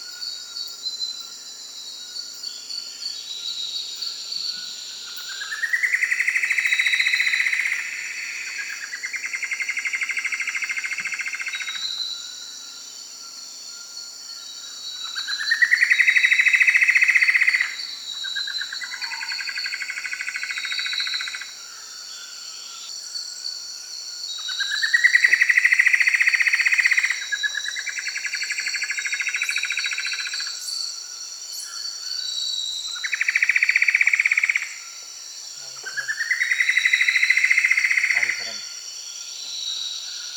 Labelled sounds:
Plumbeous Antbird (Myrmelastes hyperythrus)
- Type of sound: call